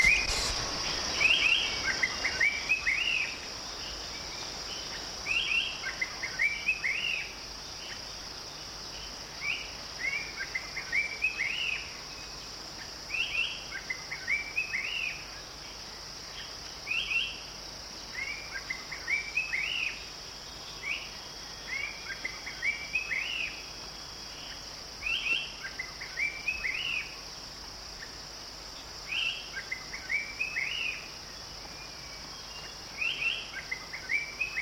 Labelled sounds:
Yellow-browed Bulbul (Acritillas indica)
- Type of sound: song
- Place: Sinharaja, Sri Lanka
- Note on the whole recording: Previously published on AVoCet as AV5211. Certainty: 100%. ID determined by: not specifically indicated; recordist normally sees birds recorded and indicates if any question; distinctive in range. GPS: Estimate from Google Earth. Recorded May 2-5, 1997